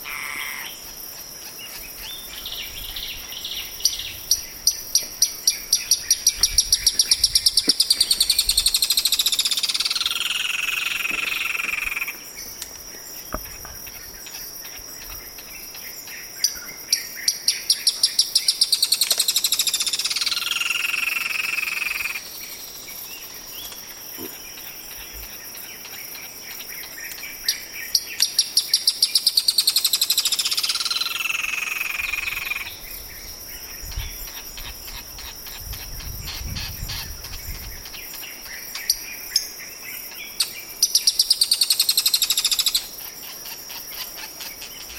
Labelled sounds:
Blue Malkoha (Ceuthmochares aereus)
- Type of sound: song
- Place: Buhoma, Bwindi Impenetrable Forest, Uganda
- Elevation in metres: 1500
- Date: 2013-02-20 13:00